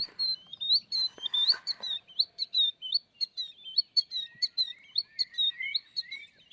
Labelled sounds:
Green Sandpiper (Tringa ochropus)
- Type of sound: song
- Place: Dahme-Spreewald (near Heidesee), Brandenburg, Germany
- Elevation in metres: 40
- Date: 2021-05-10 20:30